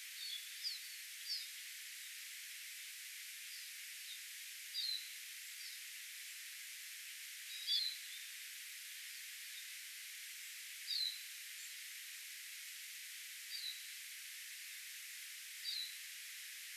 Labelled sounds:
Eurasian Siskin (Spinus spinus)
- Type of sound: call